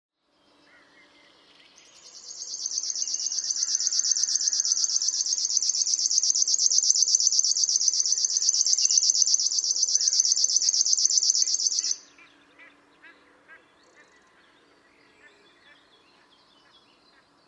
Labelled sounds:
River Warbler (Locustella fluviatilis)
- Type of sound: song
- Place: Het Zand, Koewacht, Terneuzen, Zeeland, Netherlands
- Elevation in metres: 0
- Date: 2021-06-09 05:50